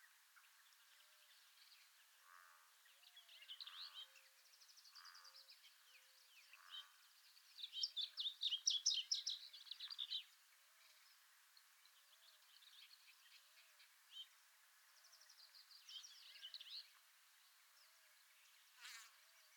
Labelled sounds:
Varied Bunting (Passerina versicolor)
- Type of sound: subsong